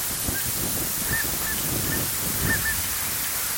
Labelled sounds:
Tibetan Sandgrouse (Syrrhaptes tibetanus)
- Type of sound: flight call
- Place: Budongqan, Yushu, Qinghai, China
- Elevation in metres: 4500
- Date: 2014-07-11 18:00